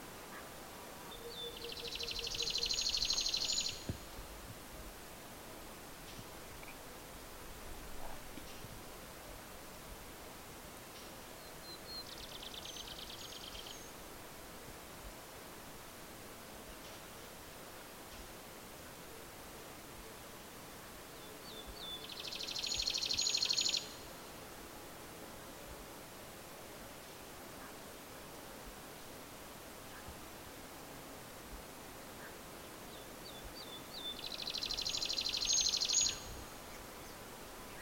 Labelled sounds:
Cinnamon Bracken Warbler (Bradypterus cinnamomeus)
- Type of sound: song
- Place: Dibililo area, forest border overlooking Dibilio village, Mafwemiro forest, Mpwapwa, Dodoma Region, Tanzania
- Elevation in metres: 1972
- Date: 2019-06-06 10:41